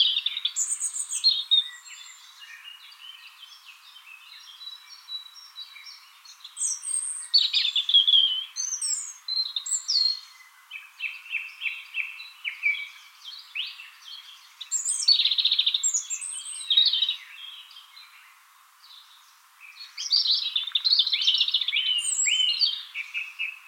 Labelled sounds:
Song Thrush (Turdus philomelos)
- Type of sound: song